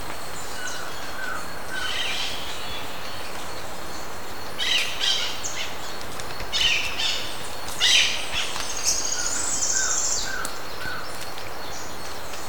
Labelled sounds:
Scarlet-fronted Parakeet (Psittacara wagleri)
- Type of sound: flight call
- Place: Parque Regional Barbas-Bremen, Filandia, Quindio. Sector Bremen-La Popa, Colombia
- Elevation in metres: 1800
- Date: 2007-11-04 06:00
- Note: OHM001B 1320. Bandada en vuelo cerca del dosel. Bosque montano bajo. A 30m del mic. Vocalización natural